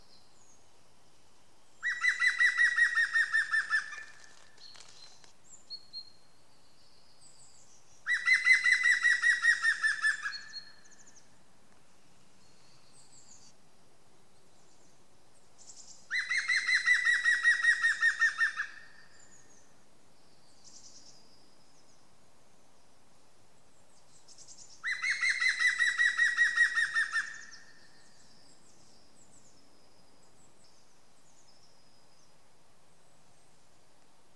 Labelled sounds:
European Green Woodpecker (Picus viridis)
- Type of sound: song
- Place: Göttingen (near Gleichen), Niedersachsen, Germany
- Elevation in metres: 280
- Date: 2016-02-28 10:00
- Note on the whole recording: the time between the songs was longer than in this mp3 (about 30 sec or more)